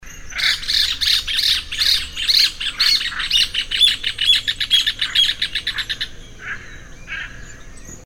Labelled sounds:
Rufous Hornero (Furnarius rufus)
- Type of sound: song
- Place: Pousada Araras, Pantanal, MT, Brazil
- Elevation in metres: 120
- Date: 2003-12-04 07:49
- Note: seasonally flooded pasture and gallery woodland